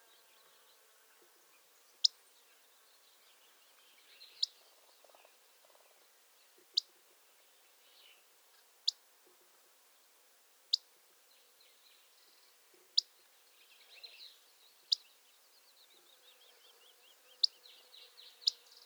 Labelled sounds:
American Grey Flycatcher (Empidonax wrightii)
- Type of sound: call